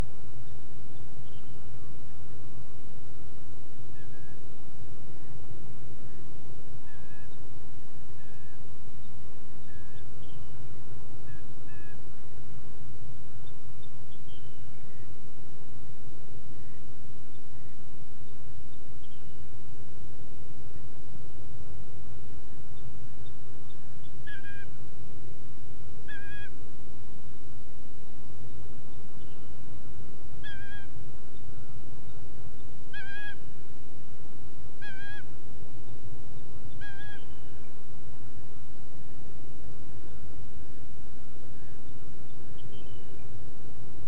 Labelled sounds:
Eurasian Coot (Fulica atra)
- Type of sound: nocturnal flight call
- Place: Ladys Island Chruch (near Our lady's Island), Wexford, County Wexford, Ireland
- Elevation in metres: 10
- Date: 2022-04-07 00:00